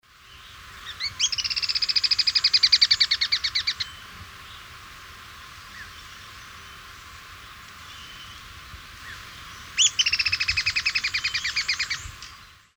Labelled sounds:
Black-crested Tit-Tyrant (Anairetes nigrocristatus)
- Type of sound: call
- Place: Loja: Bosque de Hanne, 2 km WSW Utuana, Ecuador
- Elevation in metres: 2250